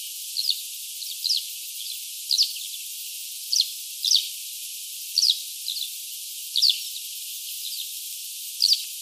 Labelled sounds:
Eurasian Skylark (Alauda arvensis)
- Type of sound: flight call
- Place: Momas, Pyrénées-Atlantiques, Aquitaine, France
- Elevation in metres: 150
- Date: 2013-12-23 16:30